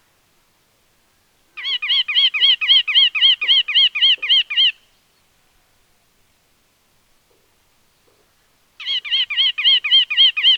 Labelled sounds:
Algerian Nuthatch (Sitta ledanti)
- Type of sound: song